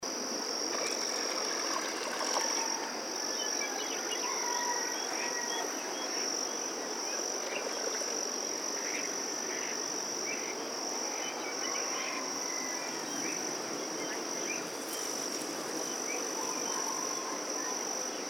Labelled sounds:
Hawaiian Duck (Anas wyvilliana)
- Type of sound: call
- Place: Hanalei NWR, Kauai County, Hawaii, United States
- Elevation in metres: 10
- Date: 2015-04-06 09:30
- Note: Chase and quiet male quacking from a pair in taro fields